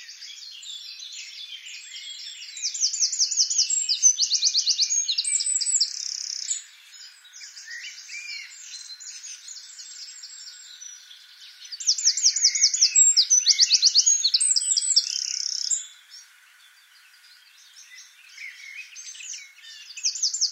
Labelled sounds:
Eurasian Wren (Troglodytes troglodytes)
- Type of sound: song